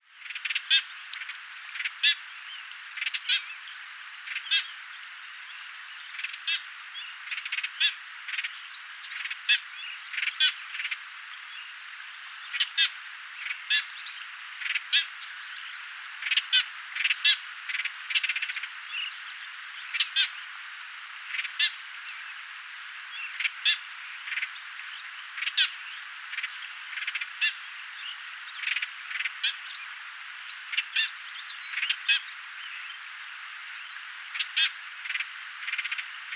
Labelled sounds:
Austral Blackbird (Curaeus curaeus)
- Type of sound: begging call, call
- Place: Naltahua, Chile
- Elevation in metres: 260
- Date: 2017-11-26 20:30